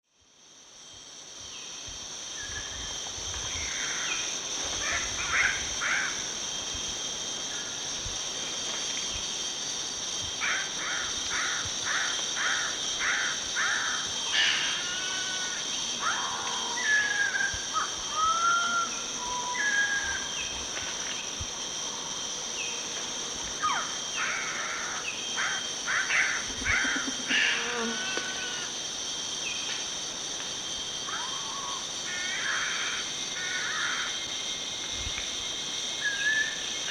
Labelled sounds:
Bornean Bristlehead (Pityriasis gymnocephala)
- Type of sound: call, song
- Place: Danum Valley, Sabah, Borneo, Malaysia
- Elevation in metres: 240